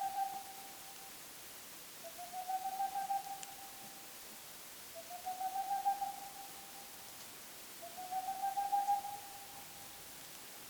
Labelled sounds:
Boreal Owl (Aegolius funereus)